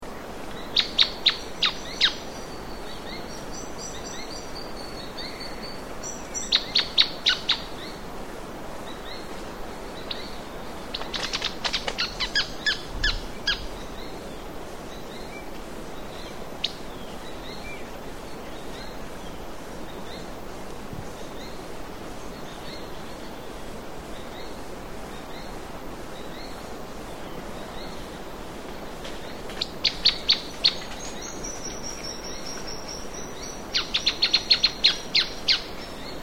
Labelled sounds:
White-throated Tyrannulet (Mecocerculus leucophrys)
- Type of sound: call
- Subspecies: leucophrys
- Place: Chojña Khota, second lower camp; near Inquisivi, La Paz, Bolivia
- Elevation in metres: 2850
- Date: 1993-12-09 6:00